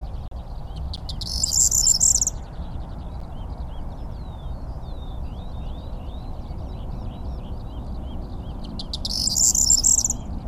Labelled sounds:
Corn Bunting (Emberiza calandra)
- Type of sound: song
- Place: Dahme-Spreewald (near Heidesee), Brandenburg, Germany
- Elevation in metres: 40
- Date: 2014-04-17 07:40